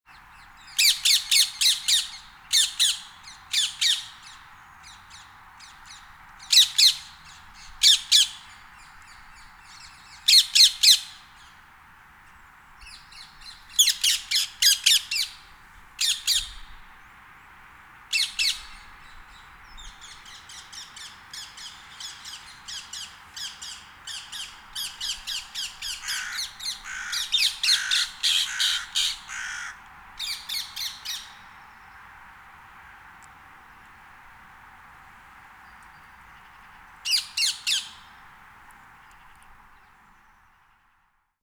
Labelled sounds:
Rose-ringed Parakeet (Psittacula krameri)
- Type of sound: call
- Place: central Bruxelles, Belgium
- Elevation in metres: 20
- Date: 2013-03-27 09:41